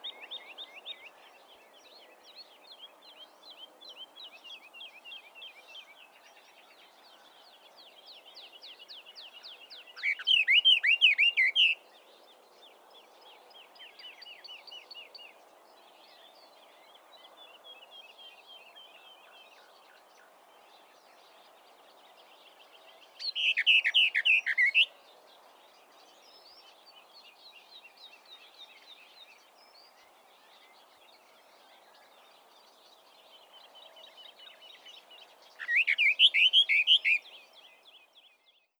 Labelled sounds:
Western Orphean Warbler (Curruca hortensis)
- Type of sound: song